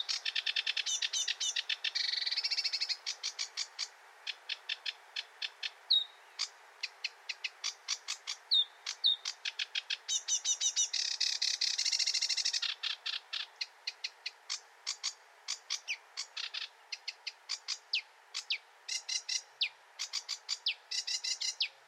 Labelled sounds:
Sedge Warbler (Acrocephalus schoenobaenus)
- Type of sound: song